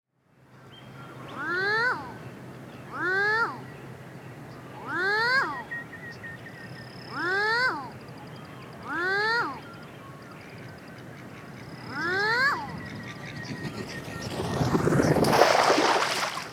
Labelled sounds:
Maned Duck (Chenonetta jubata)
- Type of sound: call
- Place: Bimbi, New South Wales, Australia
- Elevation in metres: 480
- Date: 2021-10-09 10:00